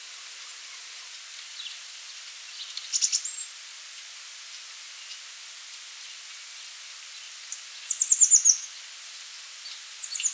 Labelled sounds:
Eurasian Blue Tit (Cyanistes caeruleus)